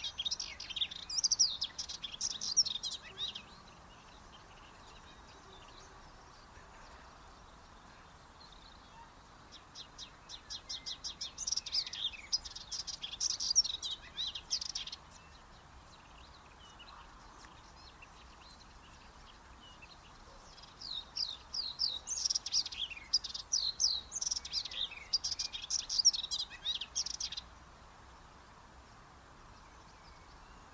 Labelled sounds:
Melodious Warbler (Hippolais polyglotta)
- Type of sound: song